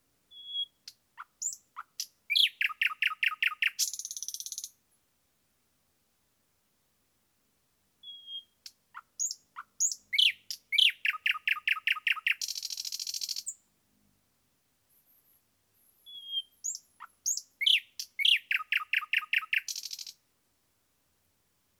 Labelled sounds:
Thrush Nightingale (Luscinia luscinia)
- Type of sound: song